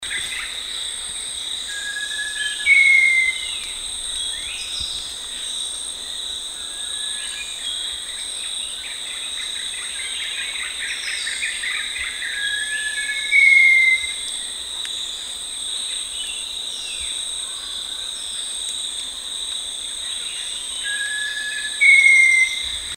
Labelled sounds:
Eastern Bearded Greenbul (Criniger chloronotus)
- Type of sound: song
- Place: Korup National Park, Cameroon
- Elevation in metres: 100
- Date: 2012-03-29
- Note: singing and moving about upper middle canopy